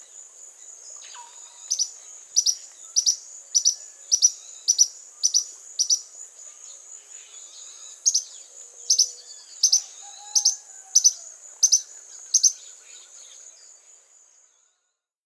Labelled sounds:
Spotted Tody-Flycatcher (Todirostrum maculatum)
- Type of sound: call, song
- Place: Reserva Natural Palmarí, Rio Javarí, AM, Brazil
- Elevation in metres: 80
- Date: 2018-09-23 16:30